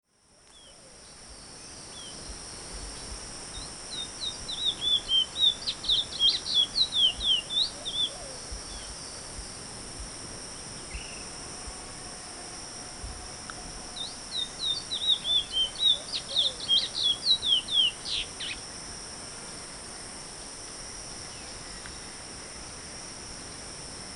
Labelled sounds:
Chestnut-bellied Seed Finch (Sporophila angolensis)
- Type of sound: song
- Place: Régina, Inselberg Virginie, French Guiana
- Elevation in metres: 100
- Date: 2011-05-28